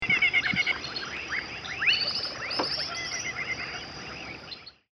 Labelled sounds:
Lesser Nighthawk (Chordeiles acutipennis)
- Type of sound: call
- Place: Zanderij, Airport area, Suriname
- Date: 2014-03-14